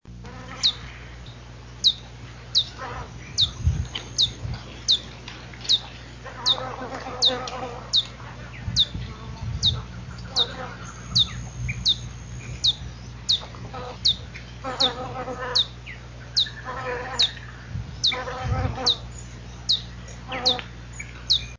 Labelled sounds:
Ruby-topaz Hummingbird (Chrysolampis mosquitus)
- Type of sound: song
- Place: Icapuí, Ceará State, Brazil
- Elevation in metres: 30
- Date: 2005-04-21 07:30